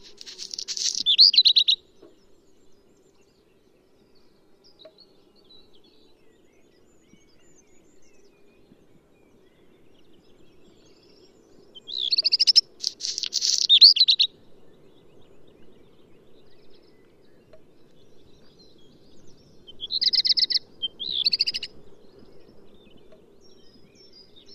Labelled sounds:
Black Redstart (Phoenicurus ochruros)
- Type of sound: song